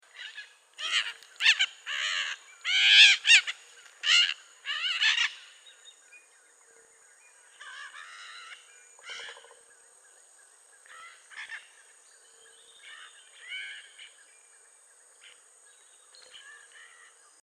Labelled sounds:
Golden-collared Macaw (Primolius auricollis)
- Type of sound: call
- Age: adult
- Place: RN Chuchini, Beni Department, Bolivia
- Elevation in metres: 150
- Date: 2021-11-10 07:55
- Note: two small macaws seen naked eye in flight